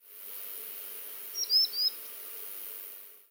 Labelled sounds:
Common Sandpiper (Actitis hypoleucos)
- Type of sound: nocturnal flight call
- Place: Bardanac (near Pessac), Gironde, Nouvelle-Aquitaine, France
- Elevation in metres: 30
- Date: 2021-08-14 23:30